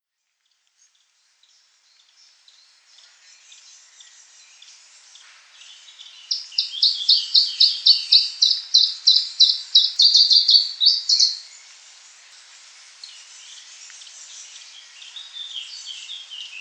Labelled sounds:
Iberian Chiffchaff (Phylloscopus ibericus)
- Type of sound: song
- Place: Groningen, Groningen, Groningen, Netherlands
- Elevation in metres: 0
- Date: 2019-06-12 13:31